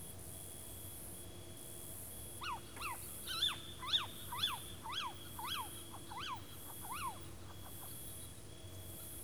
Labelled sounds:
Little Owl (Athene noctua)
- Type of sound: call
- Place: Arrondissement de la Rochelle (near Saint-Xandre), Charente-Maritime, Nouvelle-Aquitaine, France
- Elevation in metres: 20
- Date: 2023-08-25 03:31